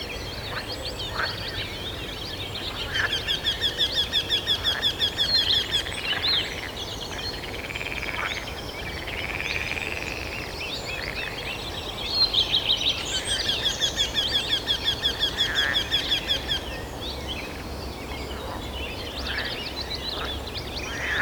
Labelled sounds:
Eurasian Wryneck (Jynx torquilla)
- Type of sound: song